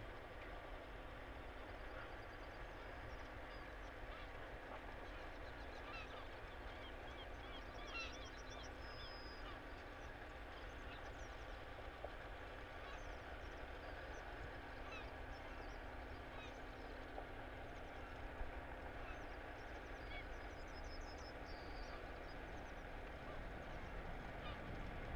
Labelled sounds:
European Herring Gull (Larus argentatus)